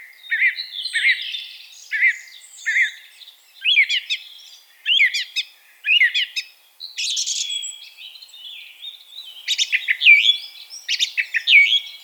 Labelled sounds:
Song Thrush (Turdus philomelos)
- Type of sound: song